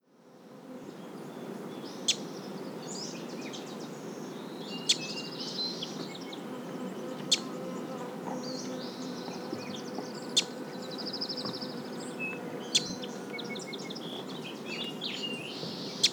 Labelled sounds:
Wilson's Warbler (Cardellina pusilla)
- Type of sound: call, jit
- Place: Coon Creek Trail, Montana de Oro State Park, California, United States
- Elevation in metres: 50
- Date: 2021-05-02 11:02